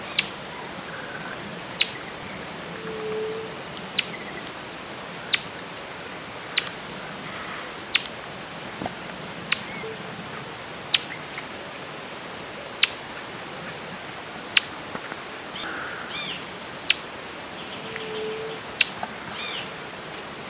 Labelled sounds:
Rusty-fronted Tody-Flycatcher (Poecilotriccus latirostris)
- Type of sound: call
- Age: adult
- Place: Indiara, Goiás, Brazil
- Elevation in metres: 700
- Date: 2021-07-30 7:24